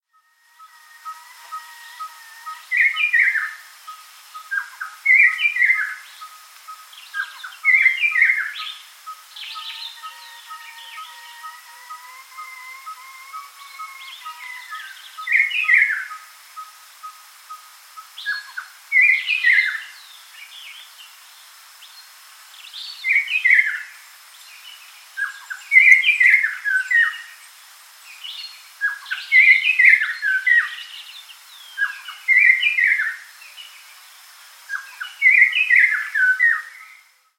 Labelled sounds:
Chorister Robin-Chat (Cossypha dichroa)
- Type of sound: song
- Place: Port Alfred, Eastern Cape, South Africa
- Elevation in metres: 0
- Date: 2018-11-14 08:45
- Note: Singing from riverine forest